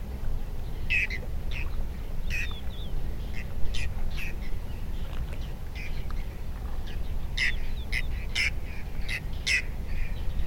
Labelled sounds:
Whiskered Tern (Chlidonias hybrida)
- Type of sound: call
- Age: adult
- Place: Baix Ebre (near Deltebre), Tarragona, Catalonia, Spain
- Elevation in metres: 0
- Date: 2021-05-24 18:00